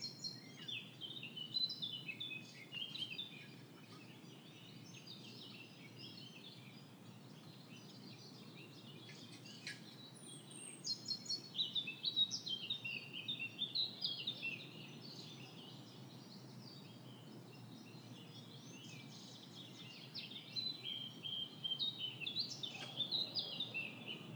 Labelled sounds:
Eurasian Blackcap (Sylvia atricapilla)